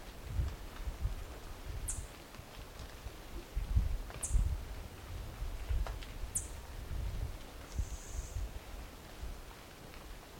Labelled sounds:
Buff-tailed Coronet (Boissonneaua flavescens)